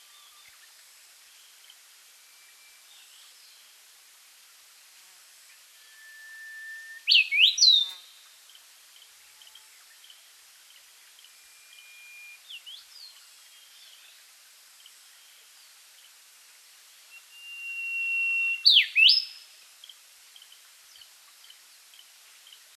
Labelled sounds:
Brown-flanked Bush Warbler (Horornis fortipes)
- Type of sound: song